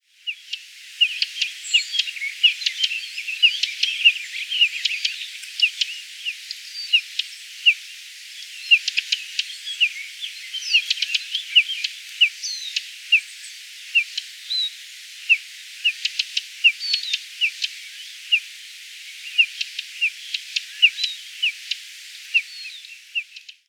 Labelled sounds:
Whinchat (Saxicola rubetra)
- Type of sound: alarm call
- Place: Levanger, Levanger, Nord-Trøndelag, Norway
- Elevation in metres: 20
- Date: 2014-06-22 11:00